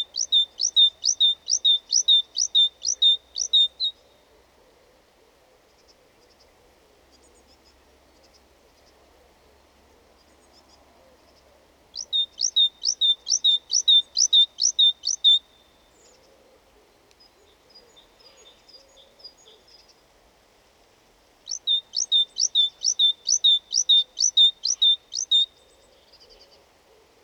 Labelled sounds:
Great Tit (Parus major)
- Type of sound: song